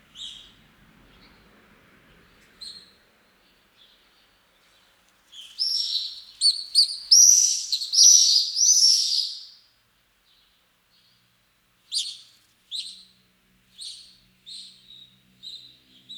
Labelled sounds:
Pallid Swift (Apus pallidus)
- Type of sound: call, flight call
- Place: Coria del Río, Sevilla, Andalucía, Spain
- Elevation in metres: 0
- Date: 2018-06-16 08:00
- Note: Communicaton between flying birds and those in the nests